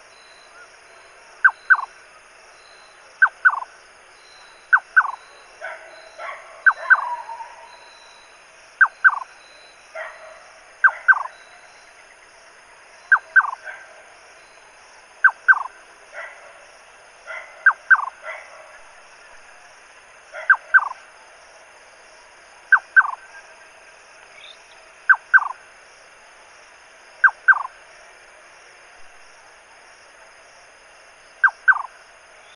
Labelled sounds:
Philippine Nightjar (Caprimulgus manillensis)
- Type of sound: song